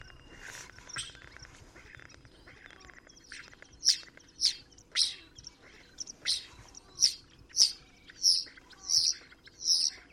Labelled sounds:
Common Starling (Sturnus vulgaris)
- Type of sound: call
- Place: Vikran, Tromsø, Troms, Norway
- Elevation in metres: 1
- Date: 2014-04-08 17:30
- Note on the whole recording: Flock close to shoreline